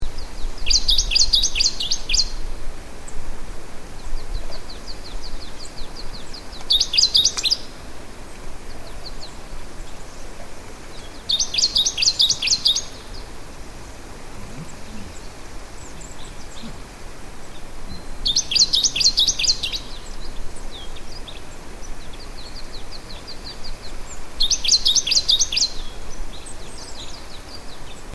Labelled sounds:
Blanford's Rosefinch (Agraphospiza rubescens)
- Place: Gazam Chu, Bhutan
- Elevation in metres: 3200
- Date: 2011-07-04 10:00